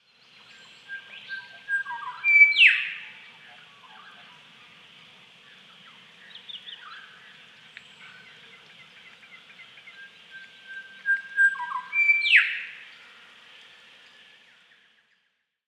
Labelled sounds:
Grey Shrikethrush (Colluricincla harmonica)
- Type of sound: song
- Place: Capertee National Park, NSW, Australia
- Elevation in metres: 440
- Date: 2015-08-21 09:00